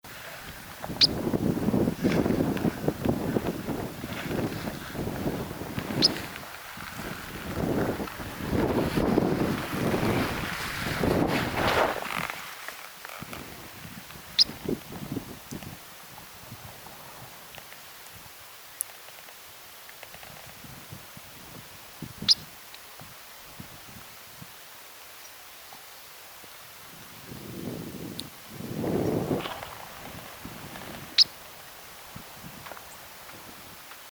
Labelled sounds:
Two-banded Plover (Charadrius falklandicus)
- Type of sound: call
- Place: Meseta Lago Buenos Aires, Santa Cruz, Argentina
- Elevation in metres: 1400
- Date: 2018-03-01 16:00
- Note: Calls of an adult with a fairly large juvenile nearby, foraging together about 15ft away